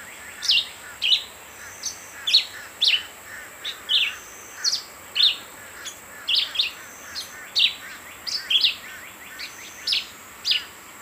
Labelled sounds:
Yellow-green Vireo (Vireo flavoviridis)
- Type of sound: song